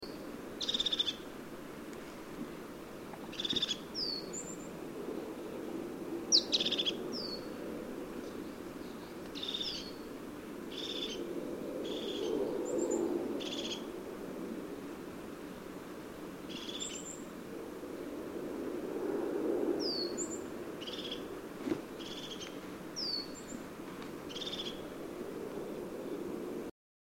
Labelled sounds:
European Crested Tit (Lophophanes cristatus)
- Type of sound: call
- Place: Chamrousse, Isère, Auvergne-Rhône-Alpes, France
- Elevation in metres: 1700
- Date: 2018-12-31 08:00